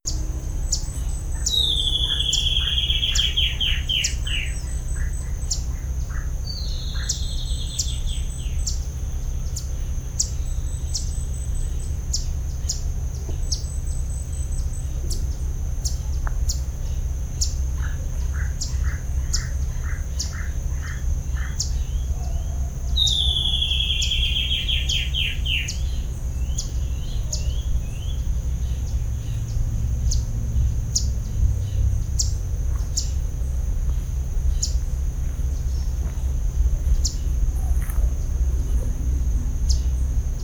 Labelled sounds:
White-bellied Antbird (Myrmeciza longipes)
- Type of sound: song
- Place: Old Gamboa Road, Panama Province, Panama
- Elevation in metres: 90
- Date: 2017-11-08 08:09